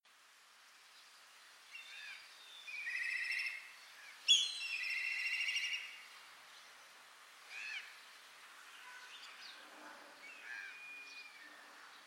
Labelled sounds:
Yellow-billed Kite (Milvus aegyptius)
- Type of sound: call
- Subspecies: parasitus
- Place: Almadies, Ngor, Dakar, Senegal
- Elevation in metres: 10
- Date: 2015-03-21 11:30